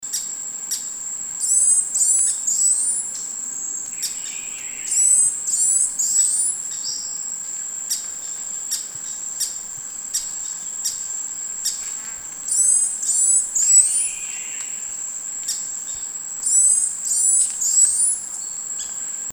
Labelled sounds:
Masked Tanager (Stilpnia nigrocincta)
- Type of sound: canto
- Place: Trilha do Rio Parauapebas - Carajás, Parauapebas-PA, Pará, Brazil
- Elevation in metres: 165
- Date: 2017-04-04 10:05
- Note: remarks:2 indivíduos visualizados; habitat:Amazônia - Centro Xingu; recorder:Sony PCM-M10; microphone:Sennheiser ME-066; volume setting:7.; weather:Ensolarado